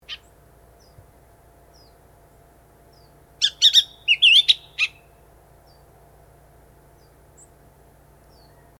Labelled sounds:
Bullock's Oriole (Icterus bullockii)
- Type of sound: call, song
- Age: adult
- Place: Cibola Valley Conservation Area, La Paz County, Arizona, United States
- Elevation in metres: 80
- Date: 2021-04-30 06:30
- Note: About 10m away in cottonwood. Either second year male or female